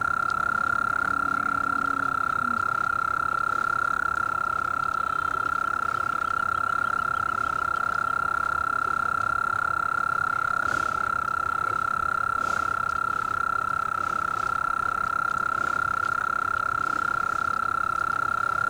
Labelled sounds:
European mole cricket (Gryllotalpa gryllotalpa)
- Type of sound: calling song